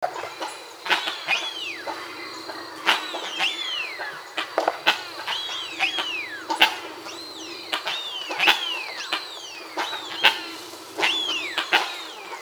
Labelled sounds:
Red-billed Curassow (Crax blumenbachii)
- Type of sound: song
- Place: Fazenda Cupido e Refúgio, Linhares - ES, Brazil
- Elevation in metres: 60
- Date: 2019-08-28 05:30
- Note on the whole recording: 14 individuals. FCF 2734